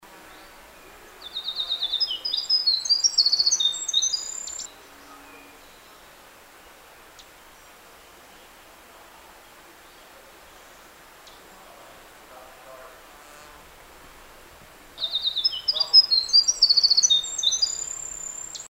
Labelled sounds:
Winter Wren (Troglodytes hiemalis)
- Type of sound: song
- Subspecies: pullus
- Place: Carver's Gap Parking area, Roan Mountain State Park, North Carolina, United States
- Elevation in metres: 1700
- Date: 2013-05-27 09:30